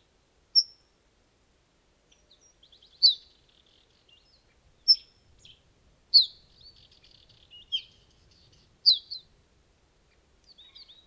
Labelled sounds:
Ortolan Bunting (Emberiza hortulana)
- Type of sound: call